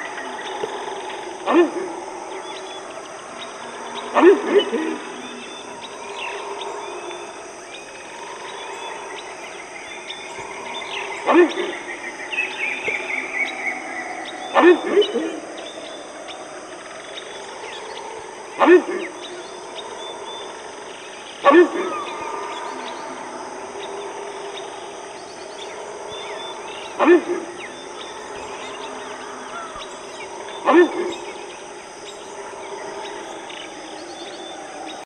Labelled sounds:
Horned Screamer (Anhima cornuta)
- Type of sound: song